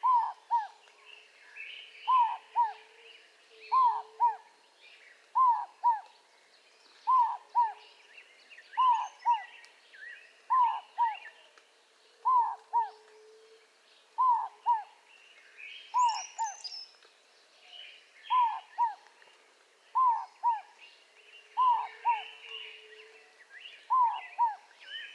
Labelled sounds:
Inca Dove (Columbina inca)
- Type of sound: song